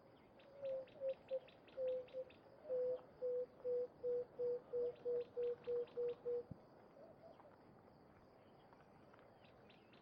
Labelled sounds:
Blue-spotted Wood Dove (Turtur afer)
- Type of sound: song
- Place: Ndayane area, Thiès, Senegal
- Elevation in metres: 5
- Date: 2015-09-13 09:30
- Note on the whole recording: Two song phrases, at start of recording and at 0:52. Recorded under light rain